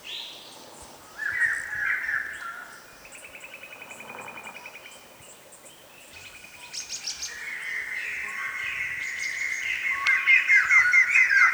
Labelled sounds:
White-crested Laughingthrush (Garrulax leucolophus)
- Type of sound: song
- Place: Mae Ping National Park (Thung Kik), Li District, Lamphun, Thailand
- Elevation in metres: 550
- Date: 2014-03-09 07:30
- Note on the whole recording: Flock moving through lower storey, in recently burned, deciduous forest along Thung Kik Road